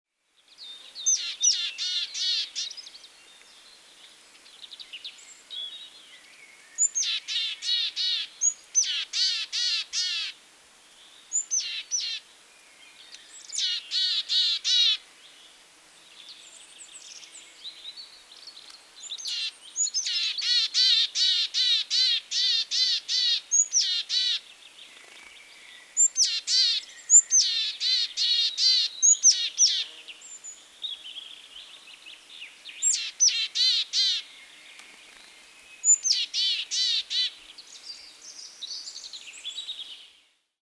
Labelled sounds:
Willow Tit (Poecile montanus)
- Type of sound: call
- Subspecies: borealis
- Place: Heby, Uppsala, Sweden
- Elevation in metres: 70
- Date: 2014-04-20 06:30